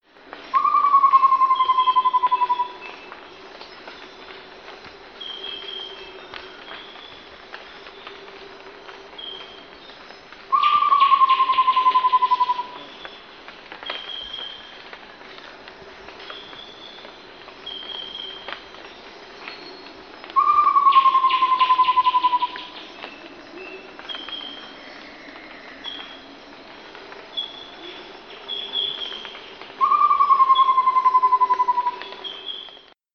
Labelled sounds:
Amazonian Pygmy Owl (Glaucidium hardyi)
- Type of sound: song
- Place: BDFFP, Amazonas state, Brazil
- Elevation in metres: 110